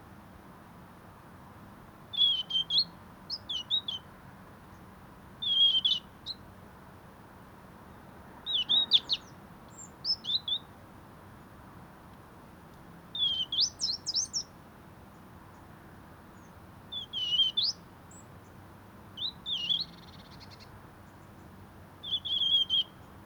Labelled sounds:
European Robin (Erithacus rubecula)